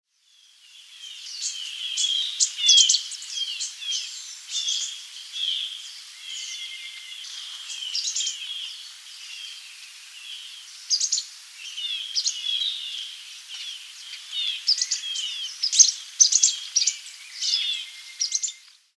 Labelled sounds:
Green-tailed Sunbird (Aethopyga nipalensis)
- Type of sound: call
- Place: Gangtey, Bhutan
- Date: 1997-04-15